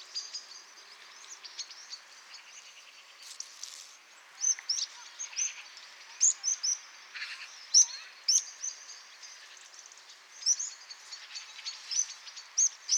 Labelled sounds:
Water Pipit (Anthus spinoletta)
- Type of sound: flight call